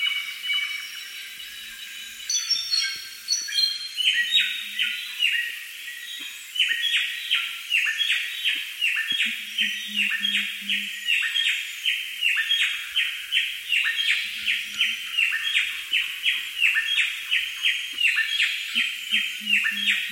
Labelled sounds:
Bare-throated Whistler (Pachycephala nudigula)
- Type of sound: song